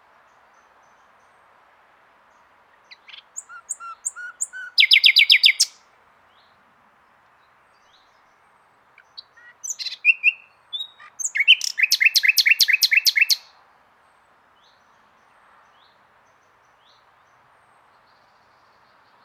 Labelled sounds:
Common Nightingale (Luscinia megarhynchos)
- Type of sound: song